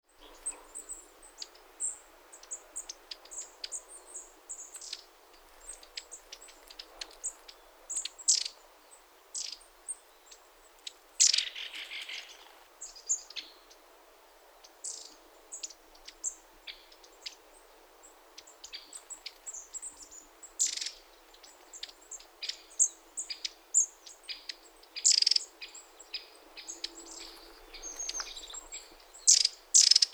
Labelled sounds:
Long-tailed Tit (Aegithalos caudatus)
- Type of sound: call
- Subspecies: caudatus
- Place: Gmina Lipowiec Kościelny, mławski, mazowieckie, Poland
- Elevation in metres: 160
- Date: 2017-02-26 11:30